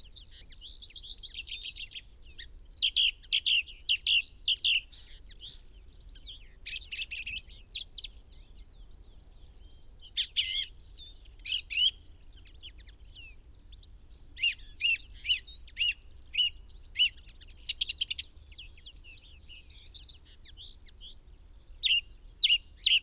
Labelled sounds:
Song Thrush (Turdus philomelos)
- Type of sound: song